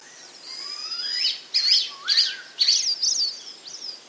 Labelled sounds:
Blood Pheasant (Ithaginis cruentus)
- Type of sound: song
- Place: Qinghai; Nanqian Forest, China
- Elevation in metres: 3900
- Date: 2005-06-14